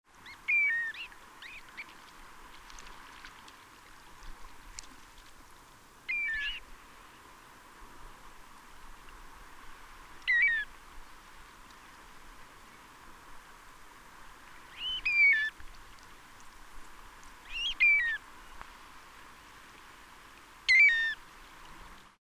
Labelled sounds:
Grey Plover (Pluvialis squatarola)
- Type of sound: call
- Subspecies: squatarola
- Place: Gmina Stegna, Nowy Dwór Gdański County, Pomeranian Voivodeship, Poland
- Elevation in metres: 0
- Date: 2015-09-20 14:00
- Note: Call with overtone